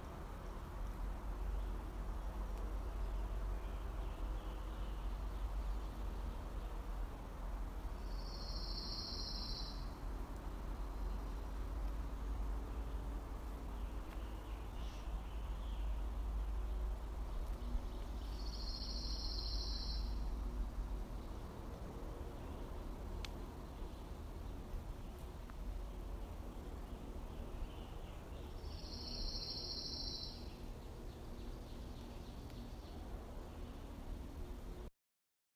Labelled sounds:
Ovenbird (Seiurus aurocapilla)
- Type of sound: song